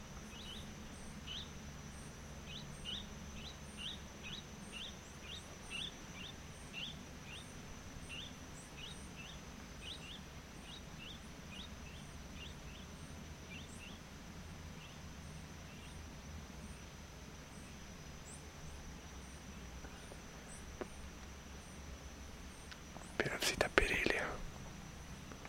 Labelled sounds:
Barred Parakeet (Bolborhynchus lineola)
- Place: La Frijolera. San Fermin. alto ventanas. Valdivia. Antioquia, Colombia
- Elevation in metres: 1650
- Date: 2008-04-15 17:10